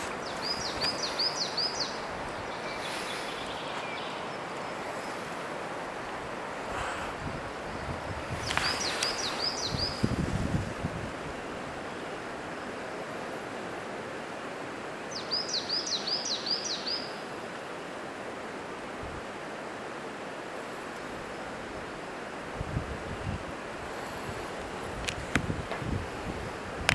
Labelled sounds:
Coal Tit (Periparus ater)
- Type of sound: song
- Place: Gmina Krempna (near Polany), jasielski, Województwo podkarpackie, Poland
- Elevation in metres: 20
- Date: 2015-05-04 15:00